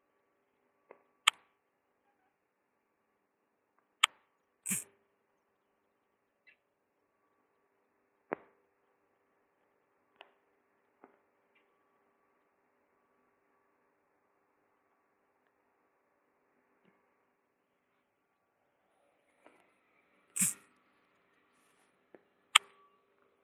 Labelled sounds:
Indian Roller (Coracias benghalensis)
- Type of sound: call